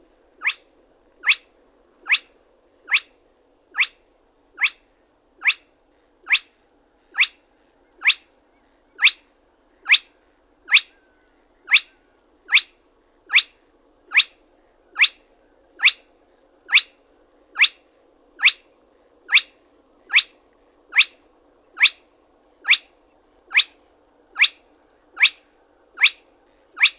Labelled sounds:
Spotted Crake (Porzana porzana)
- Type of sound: song
- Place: Nene Washes, Cambs., United Kingdom
- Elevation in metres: 0
- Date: 2016-06-18 23:39
- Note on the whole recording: Light filtering to reduce traffic noise (<300hz)